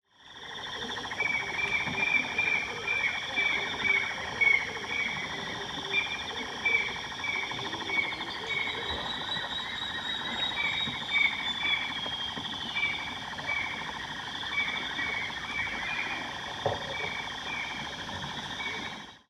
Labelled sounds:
African Skimmer (Rynchops flavirostris)
- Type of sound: call
- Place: Kafue National Park, Zambia
- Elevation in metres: 1100
- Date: 2023-08-21 05:30